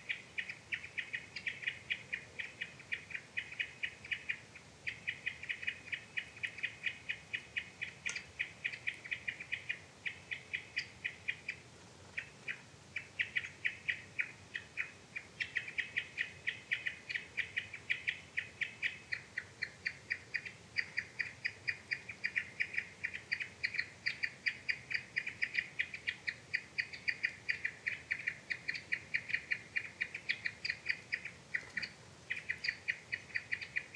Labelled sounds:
Parrot Crossbill (Loxia pytyopsittacus)